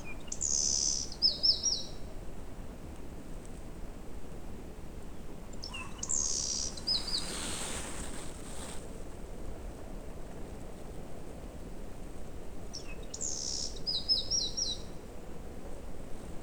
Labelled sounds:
Grass Wren (Cistothorus platensis)
- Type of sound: song